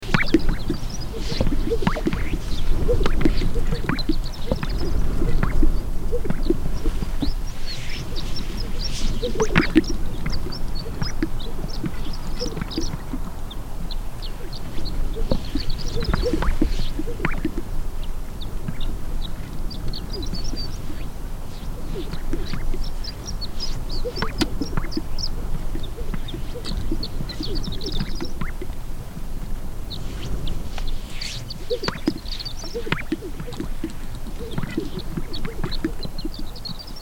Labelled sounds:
Sage Grouse (Centrocercus urophasianus)
- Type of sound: song, lekking males
- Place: Grouse lek, Jackson County, Colorado, United States
- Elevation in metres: 2600
- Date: 2015-04-25 05:22